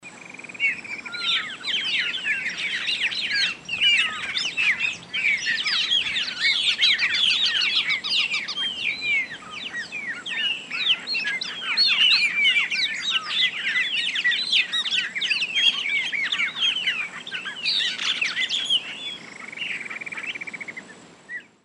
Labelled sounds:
Chopi Blackbird (Gnorimopsar chopi)
- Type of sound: song
- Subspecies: chopi
- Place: Diamantina, MG. Road to Milho Verde, Brazil
- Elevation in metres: 1110
- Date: 1999-04-02 11:55
- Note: In trees around farm buildings